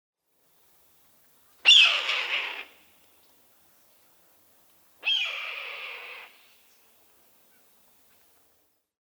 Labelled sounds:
Red-tailed Hawk (Buteo jamaicensis)
- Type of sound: flight call
- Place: Hollenbeck Canyon Trail, Jamul, San Diego County, California, United States
- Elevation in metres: 240
- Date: 2012-12-07 07:52